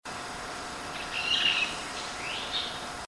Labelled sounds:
Brown-hooded Parrot (Pyrilia haematotis)
- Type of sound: call
- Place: Rio Bravo Research Area, Orange Walk Dist., Belize
- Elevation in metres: 100
- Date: 1994-03-03
- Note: One vocalization